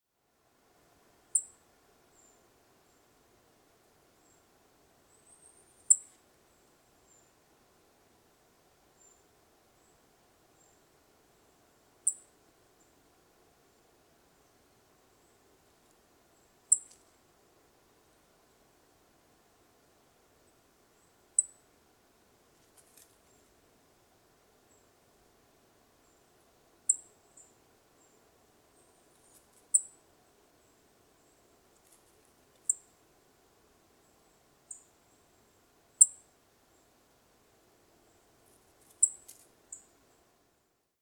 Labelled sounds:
Song Thrush (Turdus philomelos)
- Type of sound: call
- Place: Överrödå, Umeå, Västerbottens län, Sweden
- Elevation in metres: 280
- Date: 2020-08-08 16:00